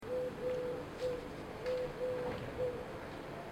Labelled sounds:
Eurasian Collared Dove (Streptopelia decaocto)
- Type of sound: call
- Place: El Barcelonès (near Barcelona), Barcelona, Catalunya, Spain
- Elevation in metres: 50
- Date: 2018-08-12 14:00
- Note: A bird calling briefly in a street